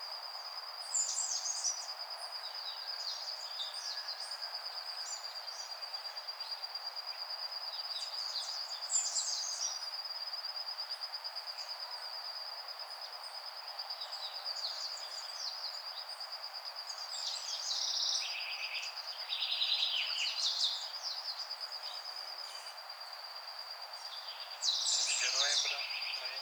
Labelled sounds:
Dull-colored Grassquit (Asemospiza obscura)
- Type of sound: song